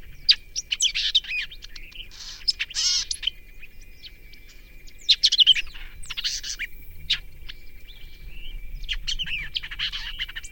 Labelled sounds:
White-eyed Vireo (Vireo griseus)
- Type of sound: song